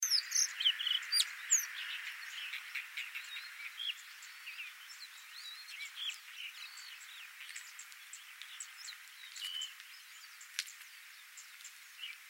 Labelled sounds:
Blue Rock Thrush (Monticola solitarius)
- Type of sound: call, song
- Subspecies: philippensis
- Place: Akamine Station (near Tomigusuku), Okinawa, Japan
- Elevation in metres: 0
- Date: 2014-09-02 09:30
- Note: bird singing in flight and then giving a few calls once it lands